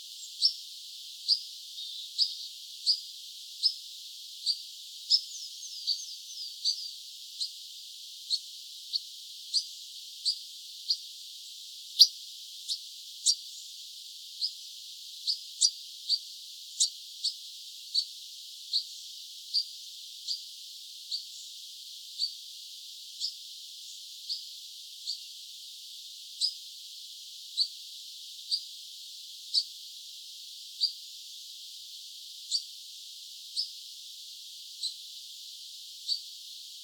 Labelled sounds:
European Pied Flycatcher (Ficedula hypoleuca)
- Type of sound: call